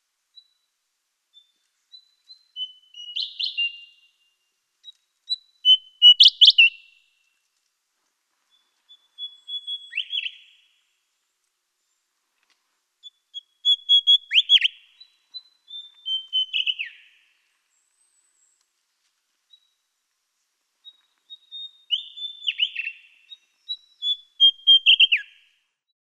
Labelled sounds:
Grey-bellied Tesia (Tesia cyaniventer)
- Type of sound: song